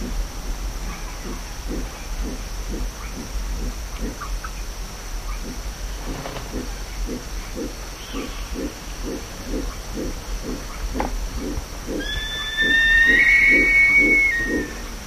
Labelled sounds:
Great Black Hawk (Buteogallus urubitinga)
- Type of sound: song